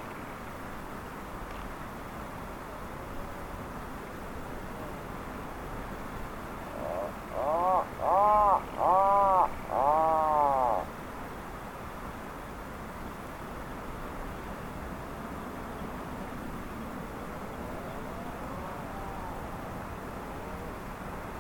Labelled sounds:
Atlantic Puffin (Fratercula arctica)
- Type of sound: call